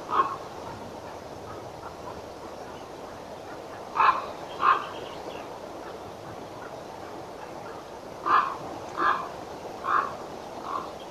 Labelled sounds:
Northern Raven (Corvus corax)
- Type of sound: call